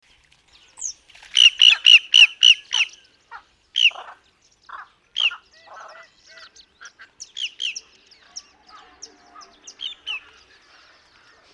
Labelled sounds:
Common Greenshank (Tringa nebularia)
- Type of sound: call
- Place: Lake Awassa, Ethiopia
- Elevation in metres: 1700
- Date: 2015-01-09 06:55
- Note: calls from a bird flushing off the edge of a large lake